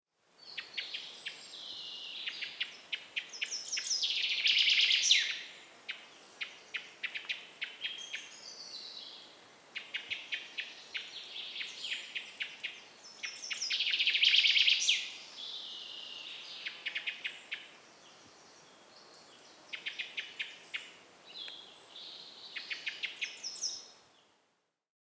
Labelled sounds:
Song Thrush (Turdus philomelos)
- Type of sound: call
- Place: Tovidarreh, Mazandaran Province, Iran
- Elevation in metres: 1400
- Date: 2022-04-20 11:00